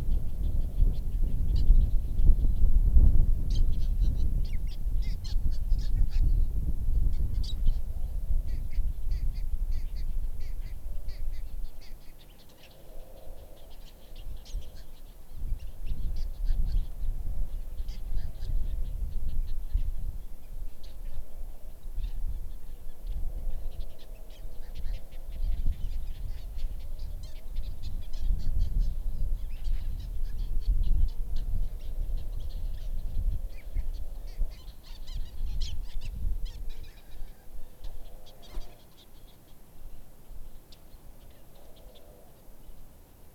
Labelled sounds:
Barau's Petrel (Pterodroma baraui)